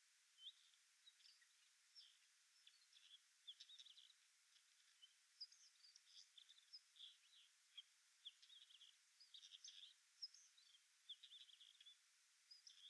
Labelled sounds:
Northern Wheatear (Oenanthe oenanthe)